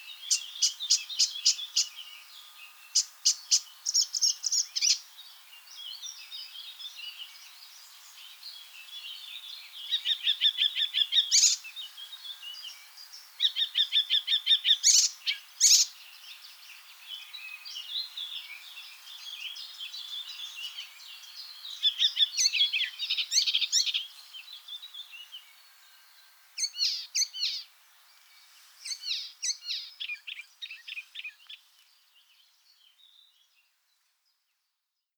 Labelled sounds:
Icterine Warbler (Hippolais icterina)